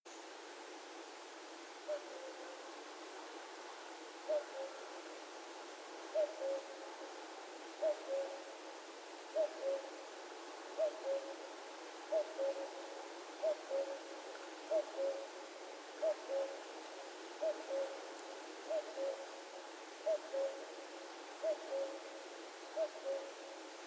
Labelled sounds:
Common Cuckoo (Cuculus canorus)
- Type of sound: song
- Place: East of awo-Senioren Haunstetten - near Augsburg, Germany
- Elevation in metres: 500
- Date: 2015-06-10 12:30
- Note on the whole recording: in mixed forest -- "sound was trapped"